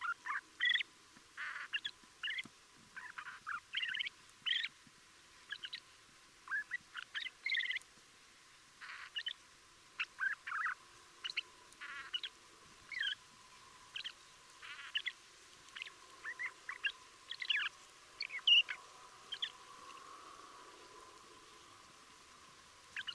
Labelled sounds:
Great Grey Shrike (Lanius excubitor)
- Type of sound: song